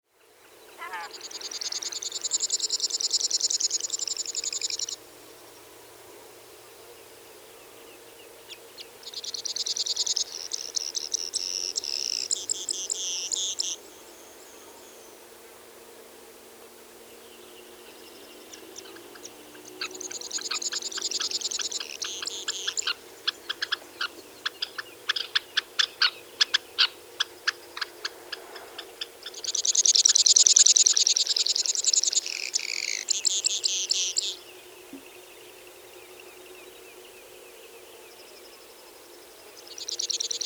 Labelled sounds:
Pechora Pipit (Anthus gustavi)
- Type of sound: song
- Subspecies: gustavi
- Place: Ugolnye Kopi, Anadyrskiy rayon, Chukotskiy, Russian Federation
- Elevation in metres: 20
- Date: 2017-06-07 08:30
- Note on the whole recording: Singing while flying in circles. Several males singing over wet tundra, west of the town